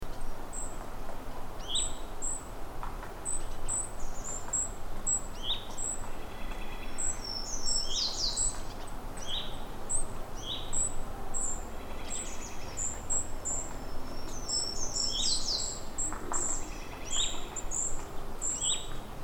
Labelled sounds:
Hutton's Vireo (Vireo huttoni)
- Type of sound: song
- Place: Broom Hill, Sooke, Vancouver Island, BC, Canada
- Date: 2013-04-25 13:02